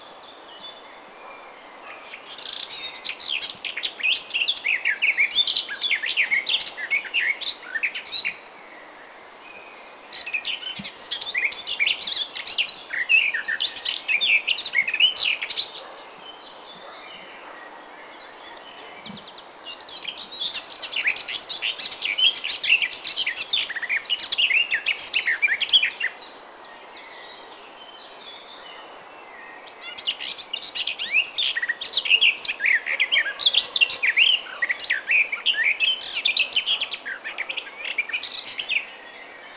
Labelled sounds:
Garden Warbler (Sylvia borin)
- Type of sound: song